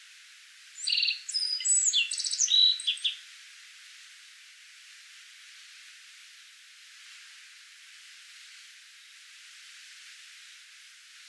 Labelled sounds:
Black-faced Bunting (Emberiza spodocephala)
- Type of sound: song